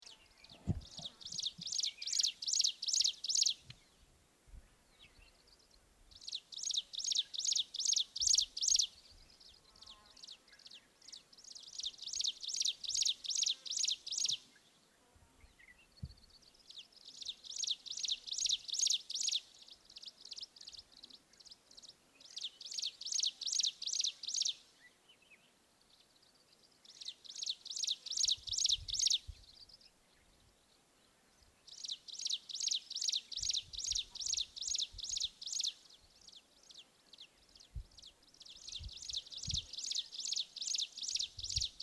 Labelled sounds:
Jungle Prinia (Prinia sylvatica)
- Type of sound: song
- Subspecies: sylvatica
- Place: Pabe Ghat, Pune, Maharashtra, India
- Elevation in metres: 950
- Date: 2014-09-23 11:35
- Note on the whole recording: Bird calling from the top of a small tree